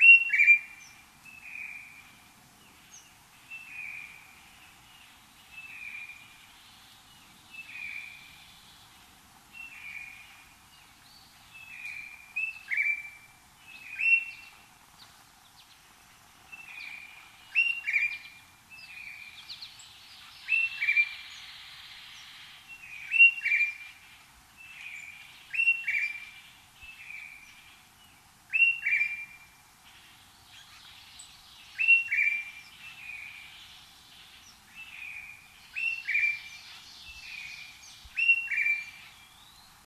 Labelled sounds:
Tufted Titmouse (Baeolophus bicolor)
- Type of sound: song